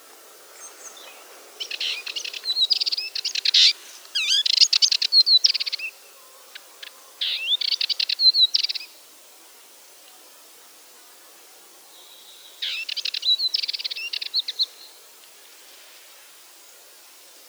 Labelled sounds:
Dartford Warbler (Curruca undata)
- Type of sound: flight call, song
- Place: Campénéac, Morbihan, Bretagne, France
- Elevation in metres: 130
- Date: 2020-11-27 13:30
- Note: Wildtronics + Tascam DR05